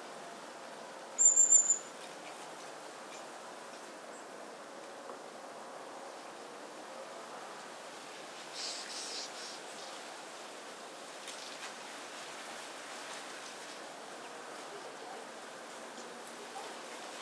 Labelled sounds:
Long-tailed Tit (Aegithalos caudatus)
- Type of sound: call